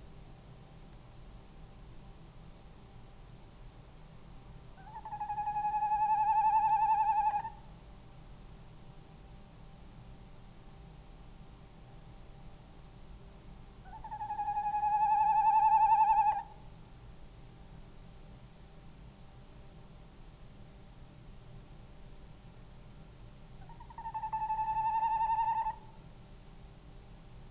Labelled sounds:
Tawny Owl (Strix aluco)